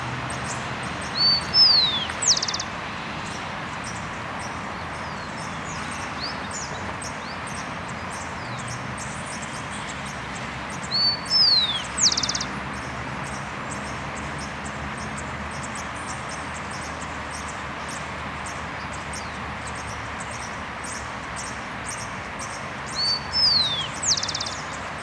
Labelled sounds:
Rufous-collared Sparrow (Zonotrichia capensis)
- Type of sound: song
- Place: Quito, Distrito Metropolitano de Quito, Pichincha, Ecuador
- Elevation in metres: 2800
- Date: 2013-10-28 09:30